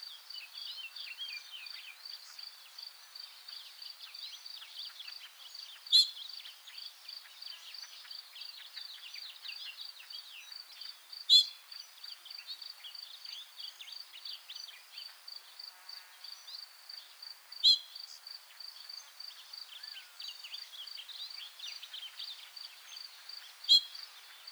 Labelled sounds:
Hooded Oriole (Icterus cucullatus)